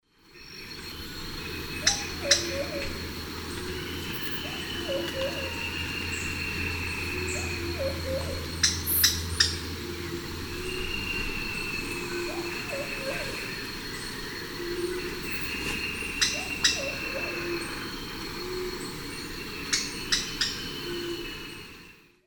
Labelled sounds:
Black-and-white Tody-Flycatcher (Poecilotriccus capitalis)
- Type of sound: call
- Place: Napo: Pacto Sumaco road, Ecuador
- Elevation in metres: 1260